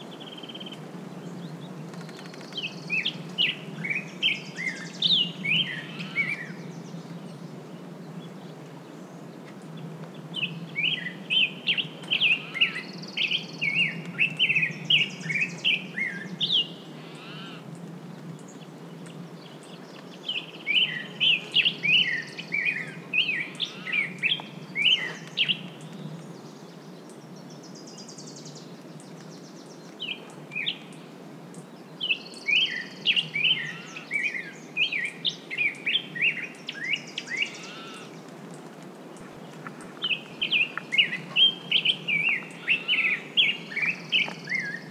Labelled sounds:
Black-headed Grosbeak (Pheucticus melanocephalus)
- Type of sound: song